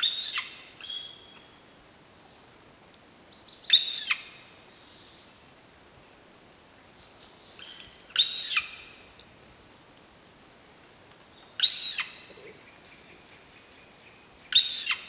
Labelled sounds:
Black Woodpecker (Dryocopus martius)